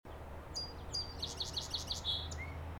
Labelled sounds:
Song Sparrow (Melospiza melodia)
- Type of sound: call, song
- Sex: male, uncertain
- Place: Thacker Regional Park (near Hope), Fraser Valley, British Columbia, Canada
- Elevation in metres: 60
- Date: 2020-05-02 18:00